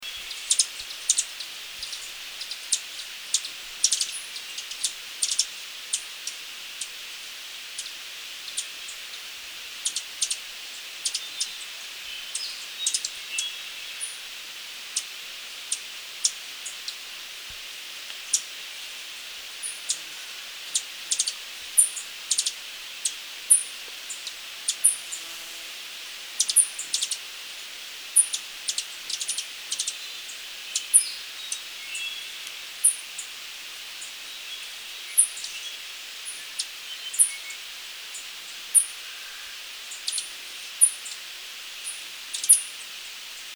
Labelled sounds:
White-eared Hummingbird (Basilinna leucotis)
- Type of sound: call
- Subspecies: leucotis
- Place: Carretera 175, Oaxaca-Tuxtepec-km73.5, Oaxaca, Mexico
- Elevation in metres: 1400
- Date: 2015-03-31 14:29